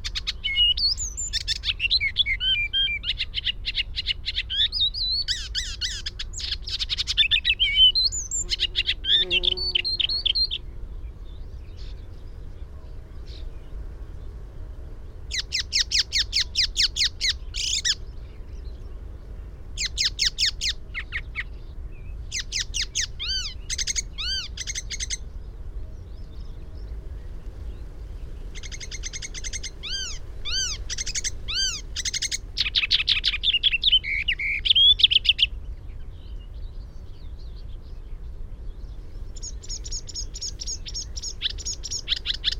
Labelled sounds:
Icterine Warbler (Hippolais icterina)
- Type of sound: song